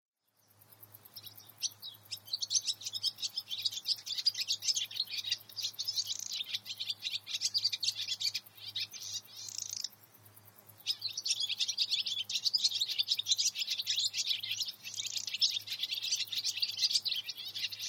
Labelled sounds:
Barn Swallow (Hirundo rustica)
- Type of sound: song
- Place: Gamla Uppsala, Uppland, Sweden
- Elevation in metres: 50
- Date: 2011-09-03 11:00
- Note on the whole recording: A group on wires, one bird seemed to do most of the singing